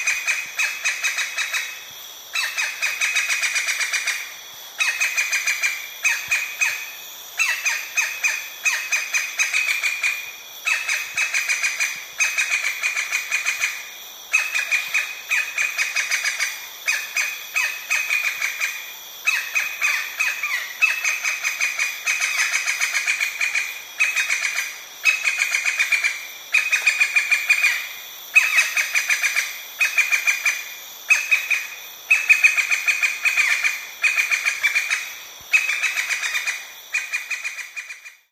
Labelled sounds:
White-bellied Woodpecker (Dryocopus javensis)
- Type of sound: call